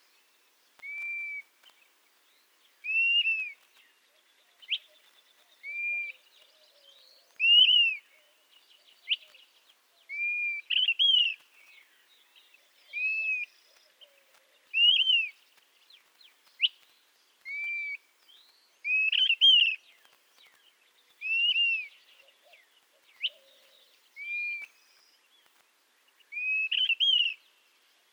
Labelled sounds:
Dusky-capped Flycatcher (Myiarchus tuberculifer)
- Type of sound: dawn song